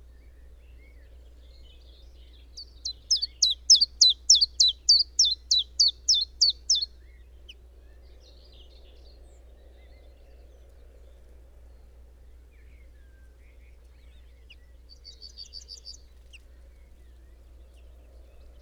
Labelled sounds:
Common Chiffchaff (Phylloscopus collybita)
- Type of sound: song